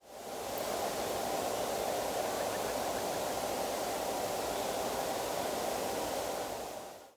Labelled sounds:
Common Cuckoo (Cuculus canorus)
- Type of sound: nocturnal flight call
- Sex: female
- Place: Tarnos, Landes, Nouvelle-Aquitaine, France
- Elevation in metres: 40
- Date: 2020-04-13 23:18
- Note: Filters used : high pass filter : 1000 kHz - 12 dB, amplify : 25dB, fade in, fade out